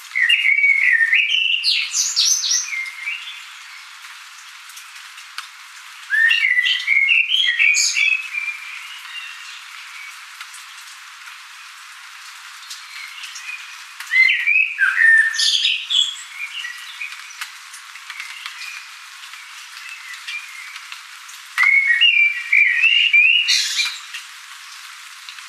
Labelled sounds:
Common Blackbird (Turdus merula)
- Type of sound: song